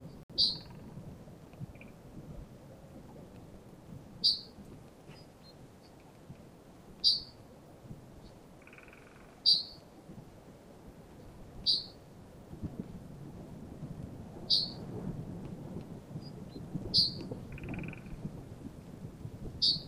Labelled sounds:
Yellowhammer (Emberiza citrinella)
- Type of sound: call
- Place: Oder-Spree (near Storkow (Mark)), Brandenburg, Germany
- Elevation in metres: 40
- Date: 2015-02-18 07:45